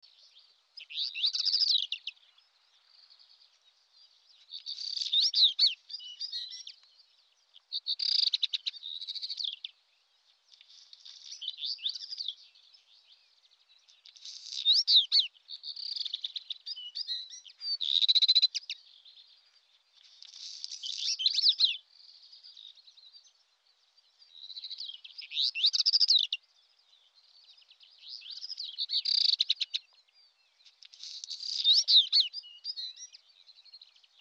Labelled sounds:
Black Redstart (Phoenicurus ochruros)
- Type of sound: song
- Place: Toubkal National Park (near Oukaimeden), Al Haouz, Marrakesh-Tensift-El Haouz, Morocco
- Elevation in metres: 2600
- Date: 1993-05-03 07:00